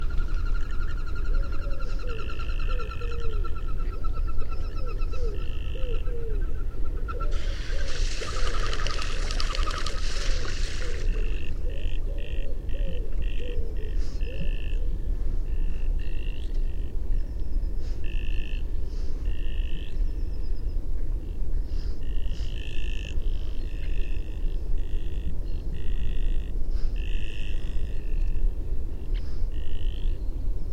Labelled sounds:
Common Goldeneye (Bucephala clangula)
- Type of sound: Courtship Calls
- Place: Tyresta National Park, Sweden
- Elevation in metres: 15
- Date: 2012-04-01
- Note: Up to 4 males present courting two female birds